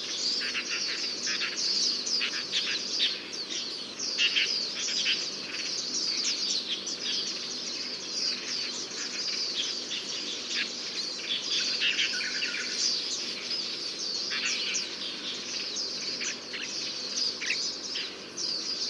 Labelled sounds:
Light-vented Bulbul (Pycnonotus sinensis)